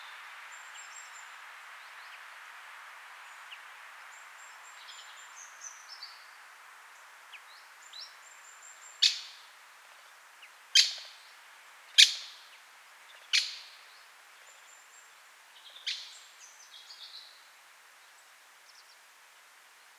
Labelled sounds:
Great Spotted Woodpecker (Dendrocopos major)
- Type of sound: call
- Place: Lège-Cap-Ferret, Gironde, Nouvelle-Aquitaine, France
- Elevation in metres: 10
- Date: 2018-10-17 08:30